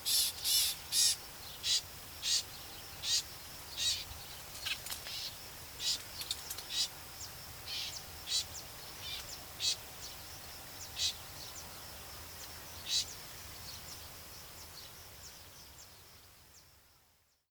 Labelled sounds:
Eurasian Reed Warbler (Acrocephalus scirpaceus)
- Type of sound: begging call